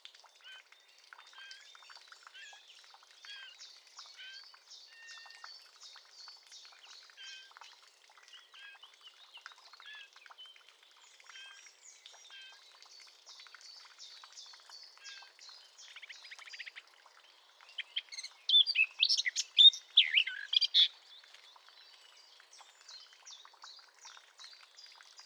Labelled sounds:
Eurasian Blackcap (Sylvia atricapilla)